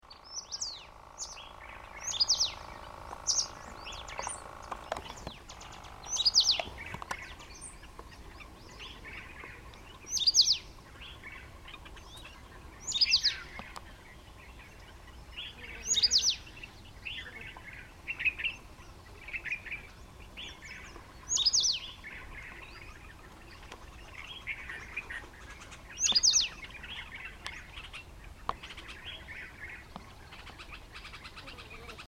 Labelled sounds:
Indian Robin (Copsychus fulicatus)
- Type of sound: call
- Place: Hampi, India
- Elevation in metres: 450
- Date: 2012-01-27 08:30